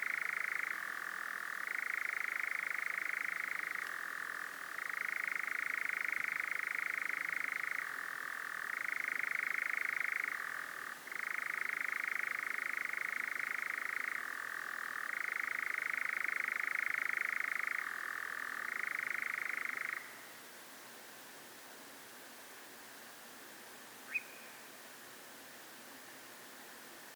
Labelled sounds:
European Nightjar (Caprimulgus europaeus)
- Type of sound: song